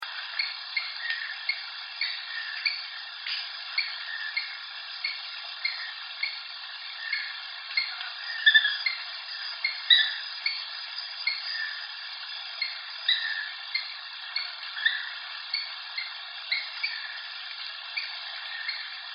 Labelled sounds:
White-bellied Tody-Tyrant (Hemitriccus griseipectus)
- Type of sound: call
- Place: Garimpinho, Araguaína, TO, Brazil
- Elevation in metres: 190
- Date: 2023-06-20 16:00